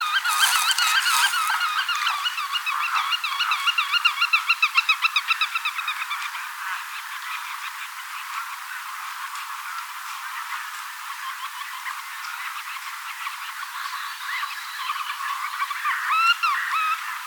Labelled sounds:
Black-tailed Godwit (Limosa limosa)
- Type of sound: song
- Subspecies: limosa
- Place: Mścichy, Biebrza Marshes, Poland
- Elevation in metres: 100
- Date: 2013-04-24 16:45
- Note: song given in display flight